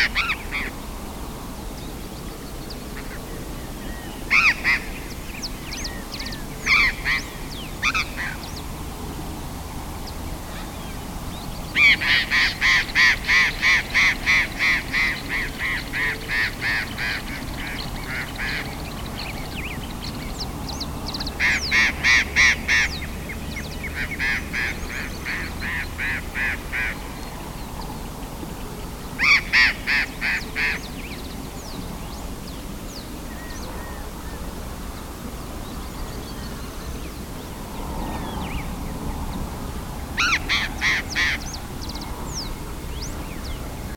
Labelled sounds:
Burrowing Parrot (Cyanoliseus patagonus)
- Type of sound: call